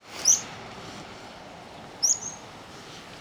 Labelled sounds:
Water Pipit (Anthus spinoletta)
- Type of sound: flight call
- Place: Rogliano, Haute-Corse, Corse, France
- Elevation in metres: 0
- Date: 2023-04-30 09:00